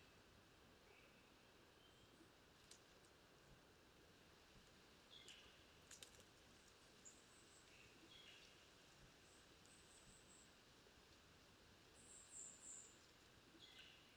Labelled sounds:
Grey Currawong (Strepera versicolor)
- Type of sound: call